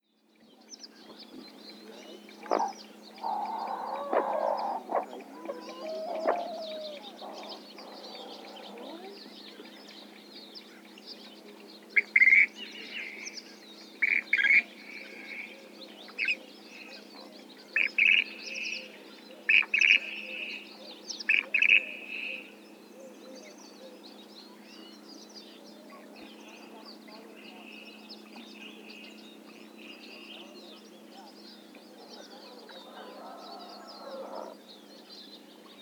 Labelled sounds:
Great Blue Heron (Ardea herodias)
- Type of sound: call
- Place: Santa Margarita Lake, San Luis Obispo, California, United States
- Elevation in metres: 400
- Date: 2020-02-09 09:00